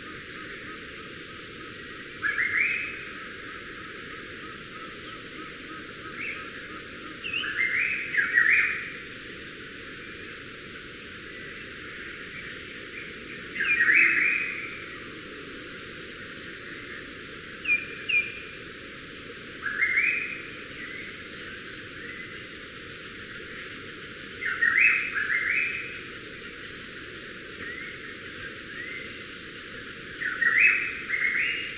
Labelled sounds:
Fülleborn's Boubou (Laniarius fuelleborni)
- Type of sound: call